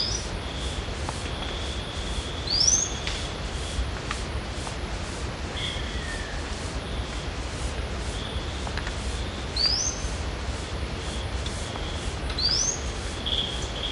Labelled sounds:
Blue-rumped Manakin (Lepidothrix isidorei)
- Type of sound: call